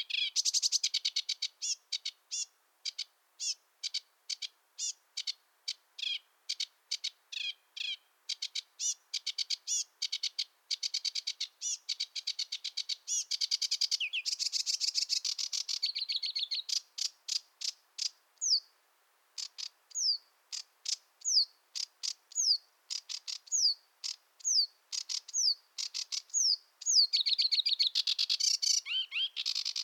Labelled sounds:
Sedge Warbler (Acrocephalus schoenobaenus)
- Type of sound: song